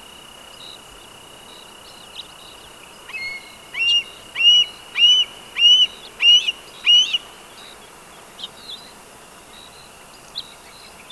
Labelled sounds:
Red-tailed Hawk (Buteo jamaicensis)
- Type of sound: call